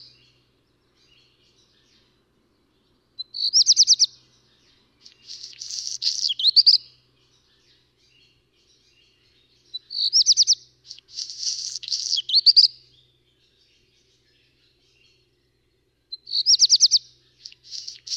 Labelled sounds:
Black Redstart (Phoenicurus ochruros)
- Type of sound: song